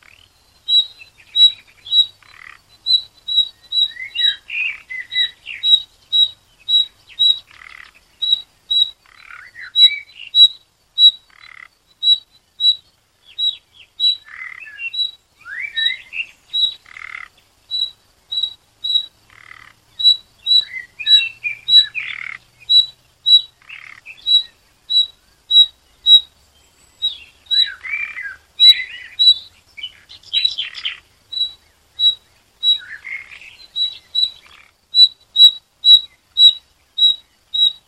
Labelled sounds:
Common Nightingale (Luscinia megarhynchos)
- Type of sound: call